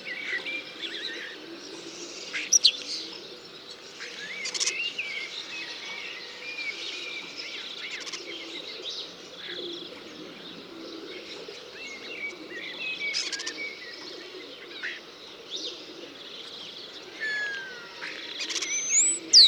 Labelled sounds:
Spotless Starling (Sturnus unicolor)
- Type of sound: song